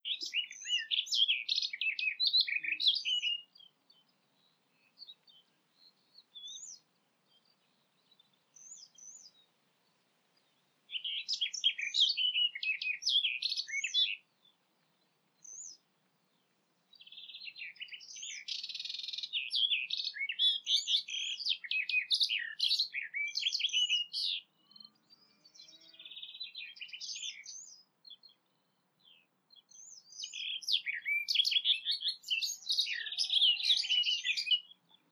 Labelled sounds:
Barred Warbler (Curruca nisoria)
- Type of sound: song
- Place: Landkreis Dahme-Spreewald (near Heidesee), Brandenburg, Germany
- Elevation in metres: 40
- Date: 2022-05-23 07:20